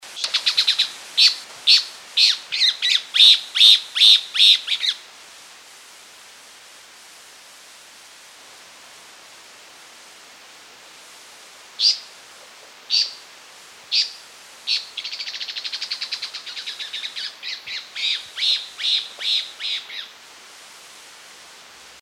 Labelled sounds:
Pale-browed Treehunter (Cichlocolaptes leucophrus)
- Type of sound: song
- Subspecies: holti
- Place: Reserva de Volta Velha, Itapoá, Santa Catarina, Brazil
- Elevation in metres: 30
- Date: 2000-07-16 12:30